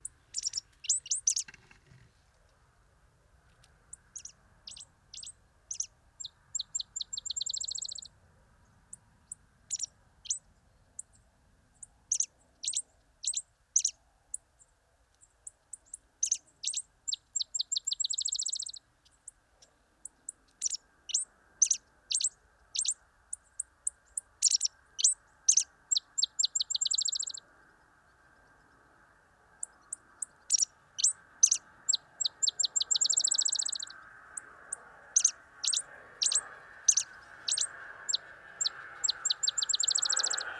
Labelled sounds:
Botteri's Sparrow (Peucaea botterii)
- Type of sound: subsong
- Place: Laguna de Texcoco, Texcoco Municipality, Estado de México, Mexico
- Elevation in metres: 2200
- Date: 2022-08-17 10:13